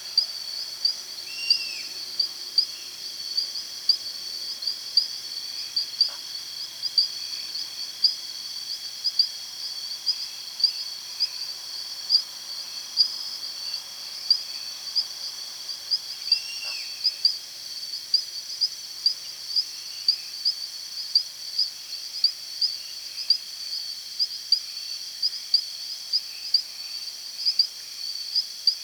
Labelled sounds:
Striped Owl (Asio clamator)
- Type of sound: song
- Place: Rio do Ouro, Caraguatatuba, São Paulo, Brazil
- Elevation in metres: 10
- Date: 1994-11-11 00:30
- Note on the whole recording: DCB 058-8, natural and after play-back